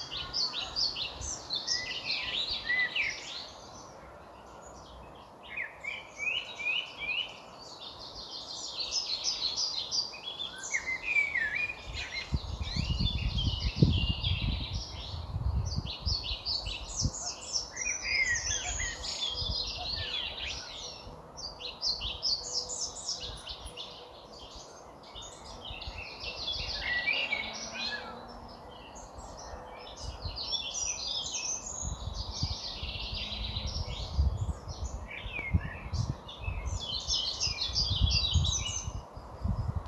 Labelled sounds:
Short-toed Treecreeper (Certhia brachydactyla)
- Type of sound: song